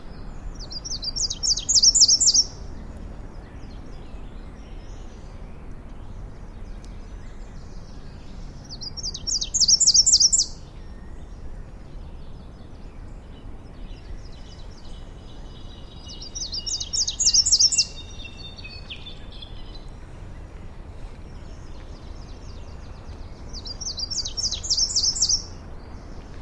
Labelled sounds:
Slate-throated Whitestart (Myioborus miniatus)
- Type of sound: song
- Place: La Venta, Mexico City, Mexico
- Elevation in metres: 2700
- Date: 2009-05-02